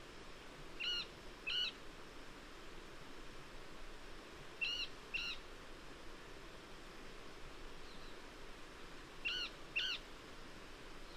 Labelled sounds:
Black-hooded Antwren (Formicivora erythronotos)
- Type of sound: call
- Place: Mambucaba, Rio de Janeiro, Brazil
- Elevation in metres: 20
- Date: 2018-07-07 15:30